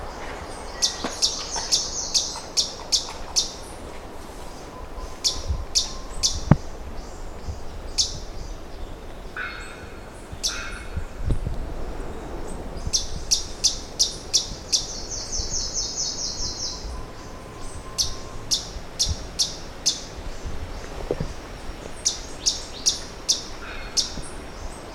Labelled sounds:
Brown Violetear (Colibri delphinae)
- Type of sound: call
- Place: La Escalera - Canaima National Park - Venezuela, Venezuela
- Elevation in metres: 1400
- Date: 2017-01-29 17:00